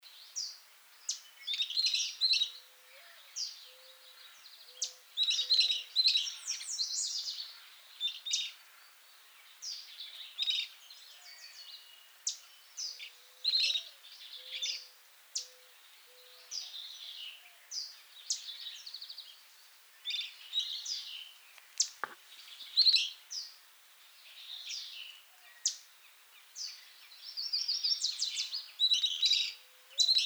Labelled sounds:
Northern Beardless Tyrannulet (Camptostoma imberbe)
- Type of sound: call
- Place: San Bernardino National Wildlife Refuge, Cochise County, Arizona, United States
- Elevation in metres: 1100
- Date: 2009-05-15 08:04
- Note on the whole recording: interaction calls of a pair (rather than territorial) (interactions seemingly not very intense or focused, but obviously a considerable amount of relaxed energy in this); 1st recording of these birds today, in turn the divided 1st part of the 1st cut